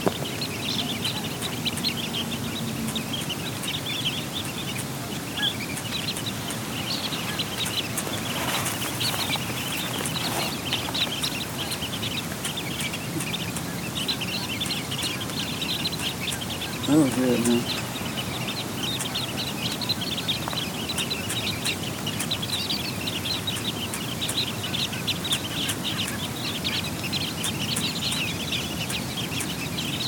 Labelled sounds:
Least Sandpiper (Calidris minutilla)
- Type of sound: call
- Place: Arcata, Humboldt County, California, United States
- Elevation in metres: 0
- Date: 2016-08-25 09:18